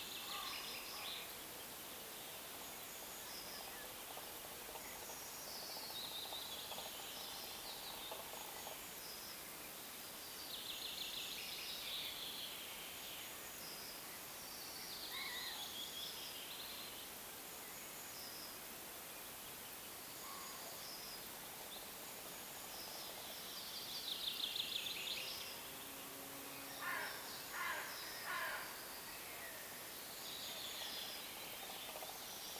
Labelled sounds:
Common Crane (Grus grus)
- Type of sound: alarm call
- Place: Norra Fladet, Kirkkonummi, Finland
- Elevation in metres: 5
- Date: 2022-05-25 04:22